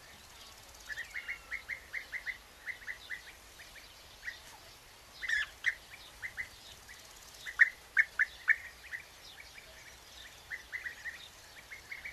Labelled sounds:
European Bee-eater (Merops apiaster)